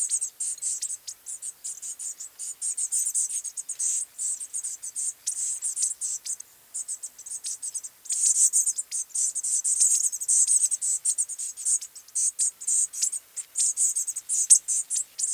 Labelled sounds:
American Bushtit (Psaltriparus minimus)
- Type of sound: call